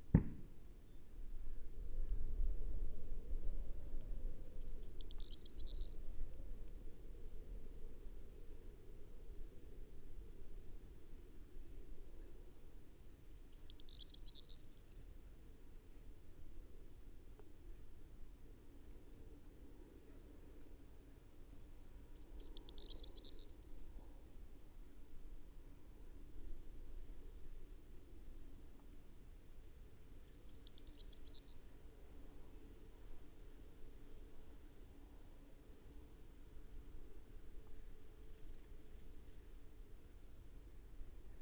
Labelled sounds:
Corn Bunting (Emberiza calandra)
- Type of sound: song